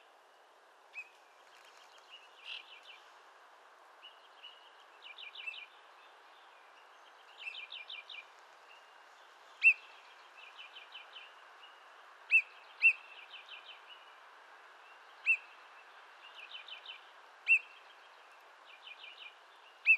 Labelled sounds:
Greater Pewee (Contopus pertinax)